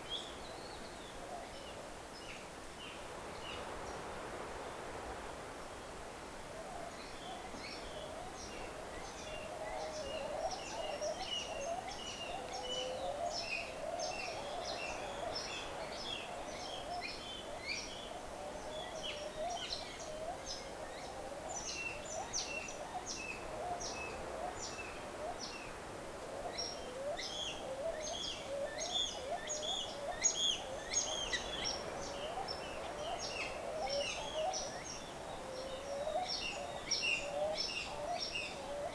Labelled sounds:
Grey-faced Petrel (Pterodroma gouldi)
- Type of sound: flight call